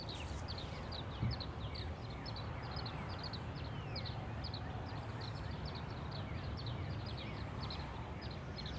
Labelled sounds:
Tree Swallow (Tachycineta bicolor)
- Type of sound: call
- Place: Red River National Wildlife Refuge- Headquarters Unit, Bossier Parish, Louisiana, United States
- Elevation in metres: 50
- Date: 2013-04-20 06:30
- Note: Distant- on lake Caroline at dawn. Recorded from parking lot